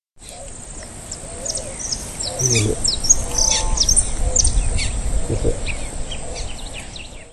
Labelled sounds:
Yellow-billed Cardinal (Paroaria capitata)
- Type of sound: flight call
- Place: Rincón de los Ciervos, Departamento de Artigas, Uruguay
- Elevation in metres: 60
- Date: 2020-10-15 16:00